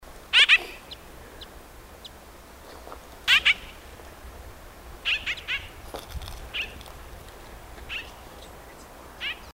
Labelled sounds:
White-winged Grosbeak (Mycerobas carnipes)
- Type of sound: call
- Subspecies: carnipes
- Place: Tobacco field below Chele La, Bhutan
- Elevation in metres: 3600
- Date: 2012-11-04 10:30
- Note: There were several birds coming down to the tobacco drying barn to feed on seeds then heading back up into the firs. Tripreports/Bhutan%20Nov%202012.pdf